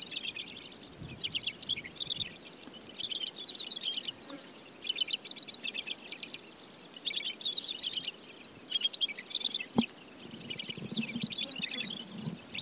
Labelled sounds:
Melodious Lark (Mirafra cheniana)